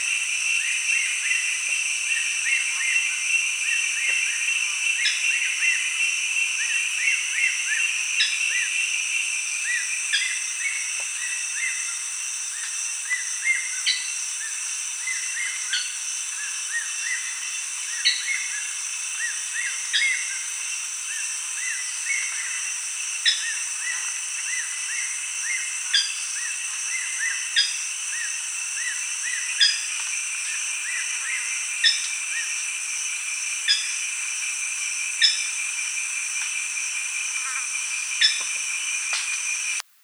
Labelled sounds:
Ornate Hawk-Eagle (Spizaetus ornatus)
- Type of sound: flight call